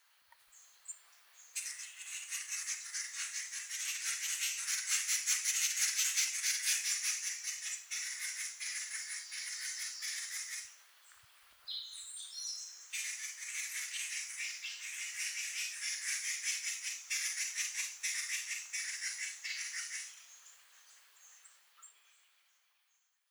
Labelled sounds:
Band-backed Wren (Campylorhynchus zonatus)
- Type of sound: call
- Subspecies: restrictus
- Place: Finca El Pilar, San Cristobal El Bajo, Sacatepequez, Guatemala
- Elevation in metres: 1700
- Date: 2017-11-04 11:00